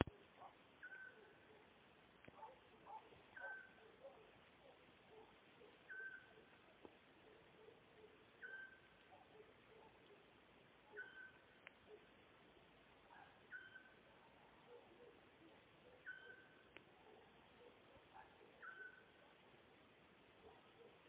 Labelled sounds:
Eurasian Scops Owl (Otus scops)
- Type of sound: call
- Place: Albeștii Pământeni, Comuna Albeștii de Argeș, Județul Argeș, Romania
- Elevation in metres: 694
- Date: 2019-04-23 22:30